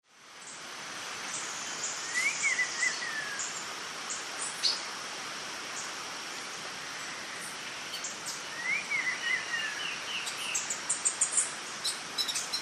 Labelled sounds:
Slate-colored Grosbeak (Saltator grossus)
- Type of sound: song
- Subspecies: grossus
- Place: Gualaquiza, Morona Santiago, Ecuador
- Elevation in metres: 1600
- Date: 2014-04-18 17:00